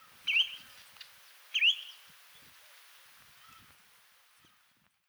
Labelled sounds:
Spotted Redshank (Tringa erythropus)
- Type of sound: call
- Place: Ndiayene Pendao, Podor, Senegal
- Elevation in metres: 10
- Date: 2018-01-06 13:00